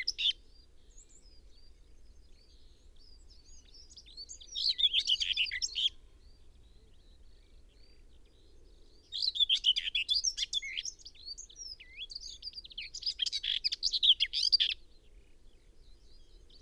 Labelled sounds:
Common Whitethroat (Curruca communis)
- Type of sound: song